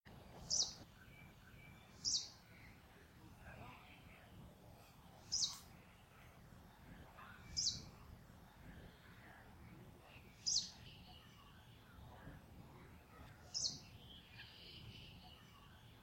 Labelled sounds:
Greenish Warbler (Phylloscopus trochiloides)
- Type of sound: call
- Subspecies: viridanus
- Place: Jarar, Agra, Uttar Pradesh, India
- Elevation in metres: 160
- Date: 2015-12-05 11:00